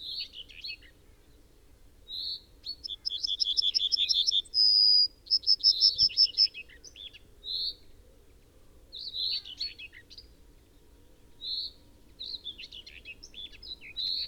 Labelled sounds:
Yellowhammer (Emberiza citrinella)
- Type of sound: song